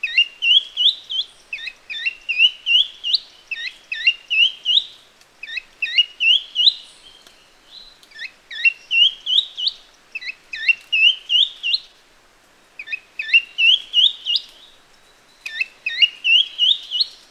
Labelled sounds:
Grey-throated Leaftosser (Sclerurus albigularis)
- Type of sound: song